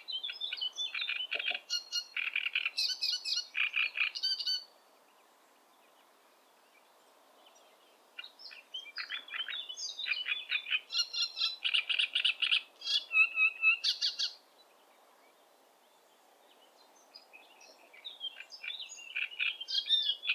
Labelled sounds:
Great Reed Warbler (Acrocephalus arundinaceus)
- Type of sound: song